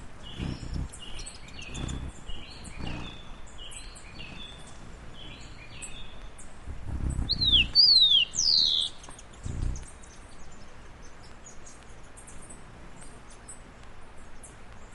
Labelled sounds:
Rufous-collared Sparrow (Zonotrichia capensis)
- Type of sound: song